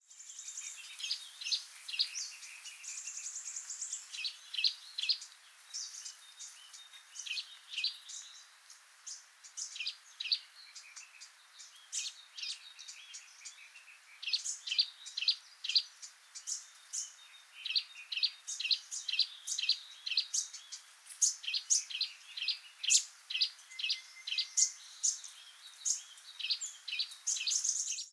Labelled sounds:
Hill Prinia (Prinia superciliaris)
- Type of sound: call
- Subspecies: erythropleura
- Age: adult
- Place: KM 34.5 Trail, Doi Inthanon National Park, Thailand
- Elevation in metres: 1600
- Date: 2021-12-28 10:30